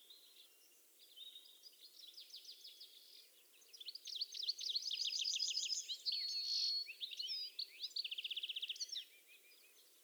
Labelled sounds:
European Goldfinch (Carduelis carduelis)
- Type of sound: song